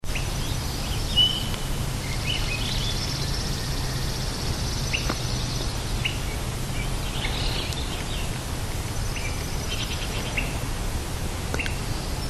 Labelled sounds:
Swainson's Thrush (Catharus ustulatus)
- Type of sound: call, song
- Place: Leighton Lake, British Columbia, Canada
- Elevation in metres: 1200
- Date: 2012-06-29 07:30